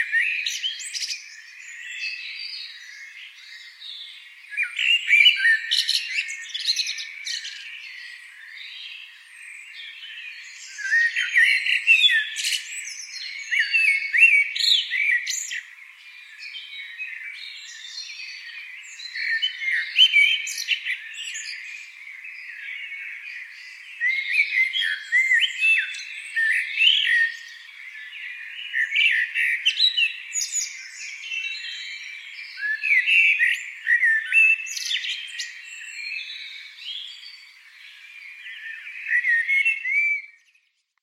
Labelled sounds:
Common Blackbird (Turdus merula)
- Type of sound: song